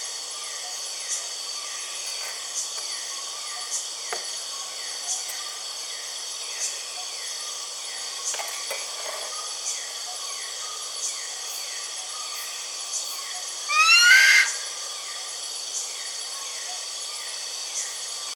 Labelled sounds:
Buffy Fish Owl (Ketupa ketupu)
- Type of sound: call